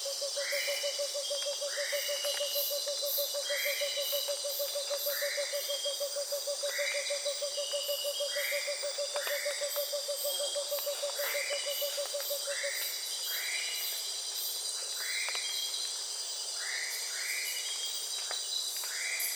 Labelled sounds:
Tawny-bellied Screech Owl (Megascops watsonii)
- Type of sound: song